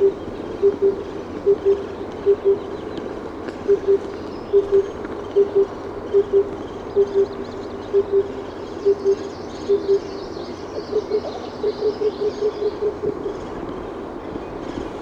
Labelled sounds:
Oriental Cuckoo (Cuculus optatus)
- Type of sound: song